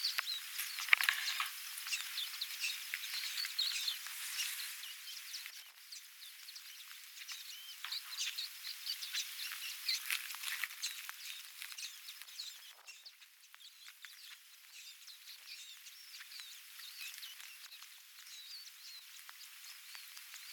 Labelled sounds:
Galapagos Crake (Laterallus spilonota)
- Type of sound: call
- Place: Tomas de Berlanga (Santo Tomas) (near Santo Tomás), Isabela, Islas Galápagos, Ecuador
- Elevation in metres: 1000
- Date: 2023-06-20 10:30